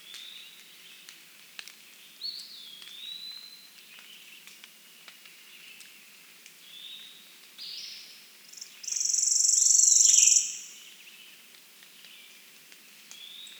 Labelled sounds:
Worm-eating Warbler (Helmitheros vermivorum)
- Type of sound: song